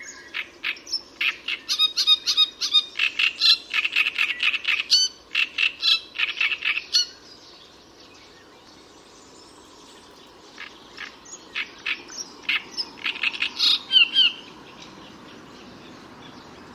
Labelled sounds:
Great Reed Warbler (Acrocephalus arundinaceus)
- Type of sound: song